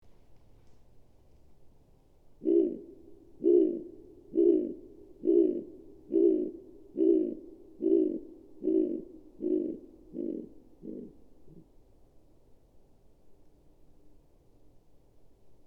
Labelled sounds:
Great Grey Owl (Strix nebulosa)
- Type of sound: song
- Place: Uppland, Sweden
- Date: 2024-03-23 23:32
- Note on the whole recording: SNR 57dB(ISO/ITU)